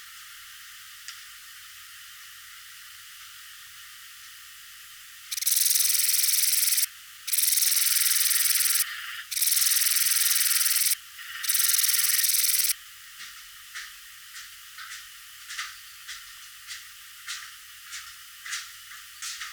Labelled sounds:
Gavrogo Bush-cricket (Rhacocleis crypta)
- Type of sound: calling song
- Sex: male
- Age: adult
- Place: Arta, Mt. Gavrogo (21° 15' E, 39° 13' N), elev. 1600-1800 m, coll. K.-G. Heller, M. Heller, M. Volleth, location: loc_HEL03022, Greece
- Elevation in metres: 1600
- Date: 2003-09-04
- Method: studio recording
- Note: original filename: PTCR0306.wav